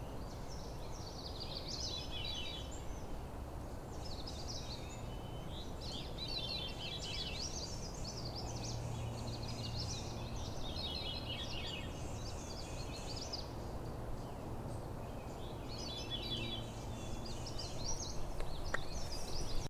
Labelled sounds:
Veery (Catharus fuscescens)